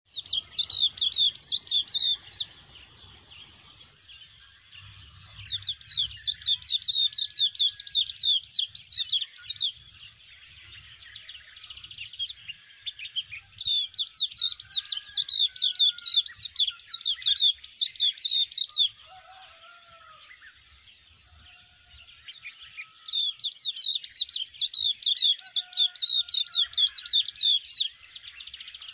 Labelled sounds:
Pale White-eye (Zosterops flavilateralis)
- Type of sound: song
- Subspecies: flavilateralis
- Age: adult
- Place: Mandegee farm, oloitoktok, Kenya
- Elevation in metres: 1500
- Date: 2020-11-22 6:00
- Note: bird on top of a small bush